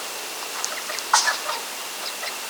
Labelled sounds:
Cinereous Vulture (Aegypius monachus)
- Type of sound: call
- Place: Parque Nacional de Monfragüe (near Torrejón el Rubio), Cáceres, Extremadura, Spain
- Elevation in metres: 260
- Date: 2018-07-01 07:00